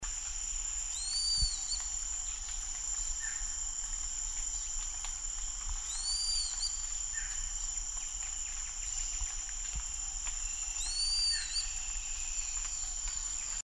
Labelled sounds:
Double-toothed Kite (Harpagus bidentatus)
- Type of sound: call
- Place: Le solitaire - Montsinéry, French Guiana
- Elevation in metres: 30
- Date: 2012-06-10 07:52
- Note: Immature